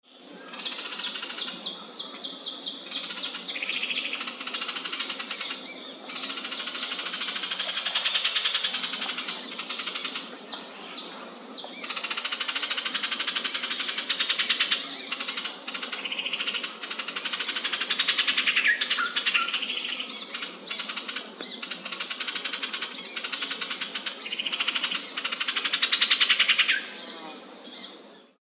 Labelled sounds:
Little Greenbul (Eurillas virens)
- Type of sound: alarm call
- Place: Kanyanchu, Kibale Forest, Uganda
- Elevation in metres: 1400
- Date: 2015-03-05 09:47
- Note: Calling from dense vegetation in a wet area. Habitat: primary evergreen forest